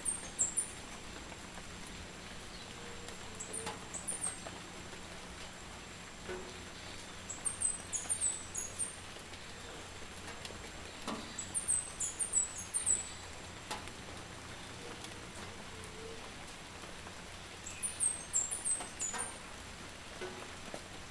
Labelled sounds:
Orange-billed Sparrow (Arremon aurantiirostris)
- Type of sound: song